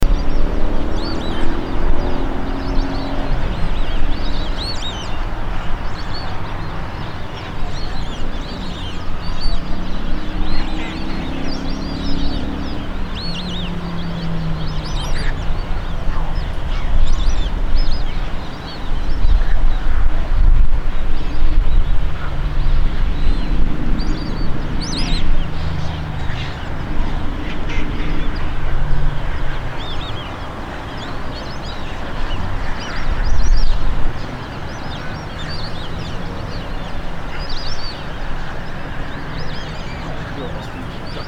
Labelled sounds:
White-faced Whistling Duck (Dendrocygna viduata)
- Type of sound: call
- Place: Antananarivo, Analamanga, Faritanin' Antananarivo, Madagascar
- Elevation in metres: 1300
- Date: 2021-08-15 06:30